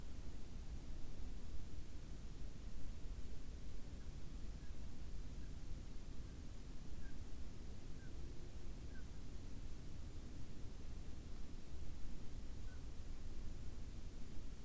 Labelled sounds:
Common Scoter (Melanitta nigra)
- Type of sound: flight call, nocturnal flight call
- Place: Great Britain (near Skelmanthorpe), West Yorkshire, England, United Kingdom
- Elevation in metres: 160
- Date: 2021-04-07 23:40
- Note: Unmodified recording with Tascam DR-05x with background traffic noise